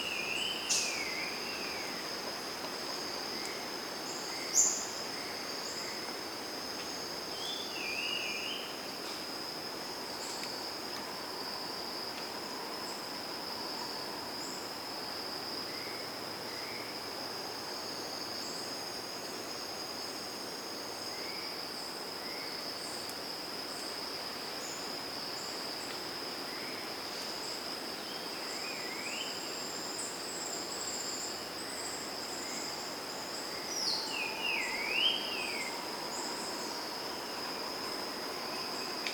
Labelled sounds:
Red-and-black Grosbeak (Periporphyrus erythromelas)
- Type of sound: song